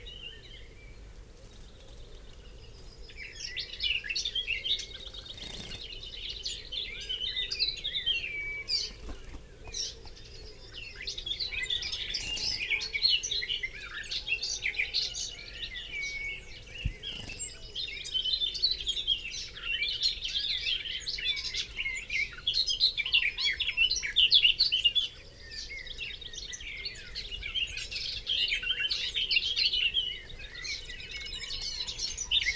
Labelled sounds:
Garden Warbler (Sylvia borin)
- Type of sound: song